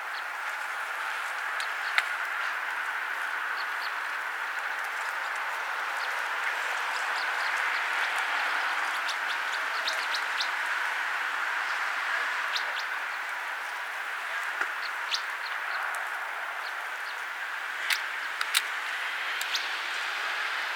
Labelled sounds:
Red Crossbill (Loxia curvirostra)
- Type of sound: call